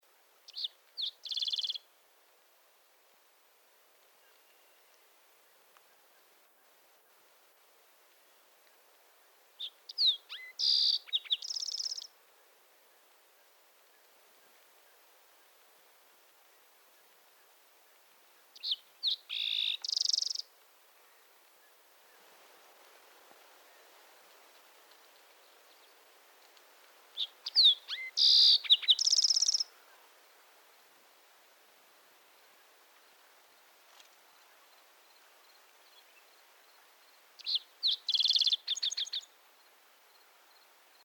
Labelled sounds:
Green-tailed Towhee (Pipilo chlorurus)
- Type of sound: song
- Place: Baldwin Lake, San Bernardino, California, United States
- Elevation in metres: 2000
- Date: 1994-05-20